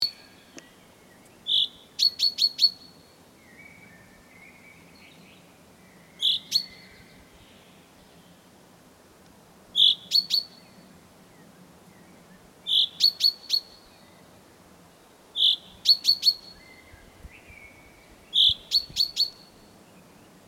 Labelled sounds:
Common Chaffinch (Fringilla coelebs)
- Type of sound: call
- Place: Haldreka, Emmaste Parish, Hiiumaa, Estonia
- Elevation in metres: 10
- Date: 2014-05-15 20:00